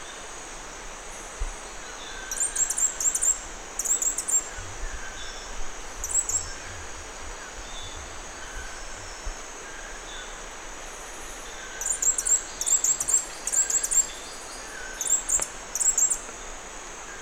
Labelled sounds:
Charming Hummingbird (Polyerata decora)
- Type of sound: song